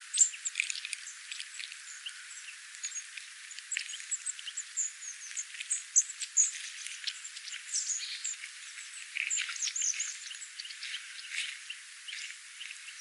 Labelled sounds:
Long-tailed Tit (Aegithalos caudatus)
- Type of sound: call
- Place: Augsburg, Lech km 47, 0--km 50, 4, Germany
- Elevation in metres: 500
- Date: 2013-11-30 08:30
- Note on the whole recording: It was in a flock of 40 birds of different Tits, and Goldcrest - in mixed forest, at the riverside of Lech, Augsburg Long-tailed Tit-call at 0:24, 0:33, 0:43 at .... 0:35, 0:42, 0:50, 0:55, 0:57 it is Aegithalos caudatus while feeding. ....background is probably Regulus regulus --- at 0:53, 0:59, 1:03 it is Aegithalos caudatus, too See also this flock XC156300, XC156419, XC156304, XC156301, XC156303